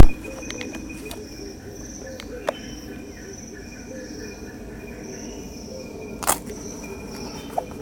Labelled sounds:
Red-eyed Dove (Streptopelia semitorquata)
- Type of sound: masl approx song
- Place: Bobiri Butterfly Reserve, Ghana
- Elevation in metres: 100
- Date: 2021-11-04 07:00